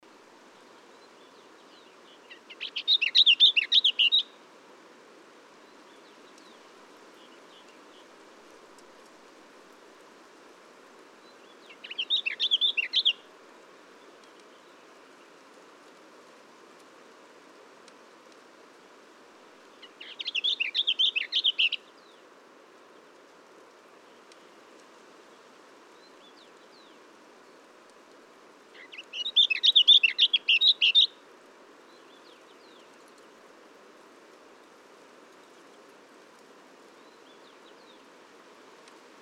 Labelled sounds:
Lesser Whitethroat (Curruca curruca)
- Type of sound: song
- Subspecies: blythi
- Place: near Uliastai, Mongolia
- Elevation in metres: 2560
- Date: 2013-05-29 06:09